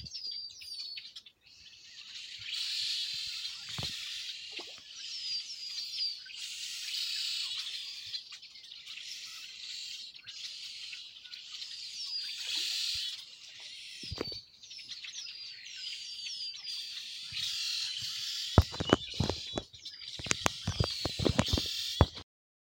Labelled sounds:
Red-shouldered Blackbird (Agelaius assimilis)